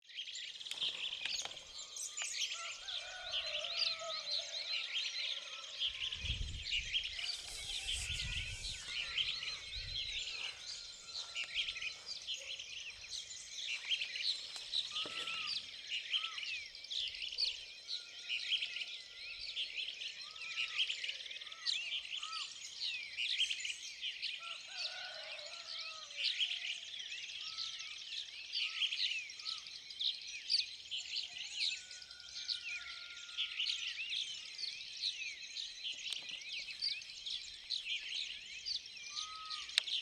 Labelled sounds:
Large Elaenia (Elaenia spectabilis)
- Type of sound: song
- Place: La Paz, Entre Ríos, Argentina
- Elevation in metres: 30
- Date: 2016-12-09 06:00
- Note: Dawn song in riparian forests